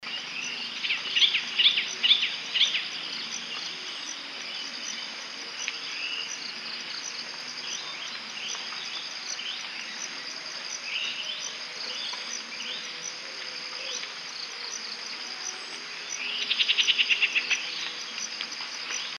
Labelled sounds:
White-rumped Triller (Lalage leucopygialis)
- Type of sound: call
- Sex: male
- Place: Tambun, West Dumoga, North Sulawesi, Indonesia
- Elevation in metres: 160
- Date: 2014-08-17 06:46
- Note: Same individual as on XC193974 and XC193976